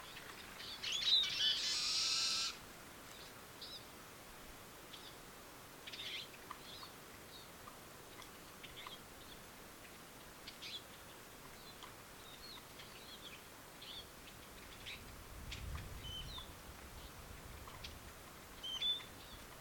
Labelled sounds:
Eurasian Siskin (Spinus spinus)
- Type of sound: call, subsong
- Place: Biebrza NP, Gmina Goniądz, Powiat moniecki, podlaskie, Poland
- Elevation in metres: 110
- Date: 2020-01-16 13:15